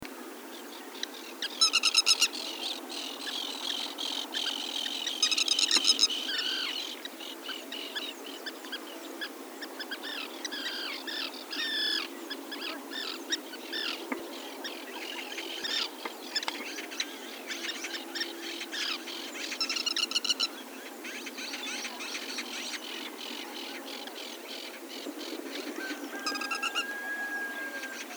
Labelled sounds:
Grey-headed Lapwing (Vanellus cinereus)
- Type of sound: call, song
- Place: Inner Mongolia, nr Tumuji Town, China
- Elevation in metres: 135
- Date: 2012-07-09 04:30
- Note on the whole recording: I believe that some of the vocalisations towards the end are the song rather than just calls